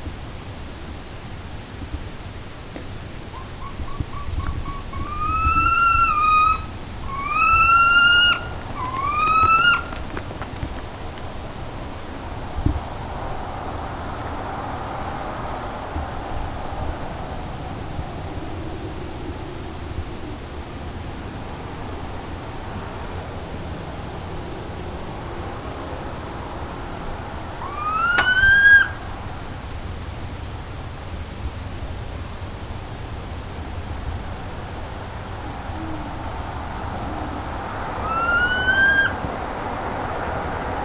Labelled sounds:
Northern Saw-whet Owl (Aegolius acadicus)